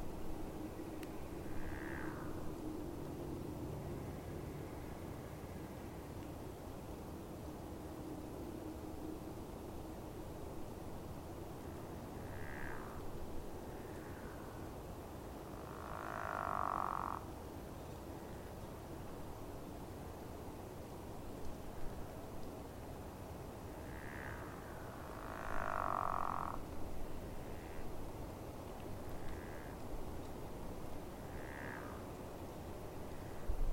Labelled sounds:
Pickerel Frog (Lithobates palustris)
- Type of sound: advertisement call